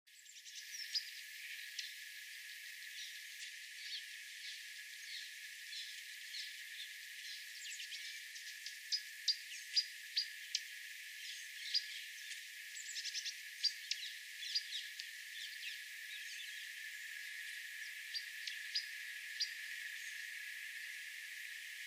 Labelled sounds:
European Pied Flycatcher (Ficedula hypoleuca)
- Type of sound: call
- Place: parque del alamillo, sevilla, andalucía, Spain
- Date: 2015-09-28